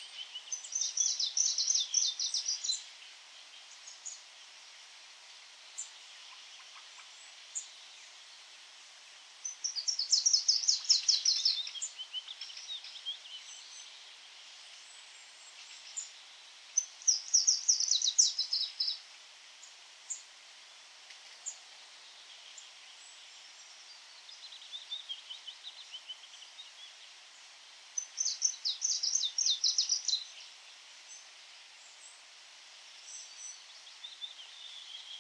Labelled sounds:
Greenish Warbler (Phylloscopus trochiloides)
- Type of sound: song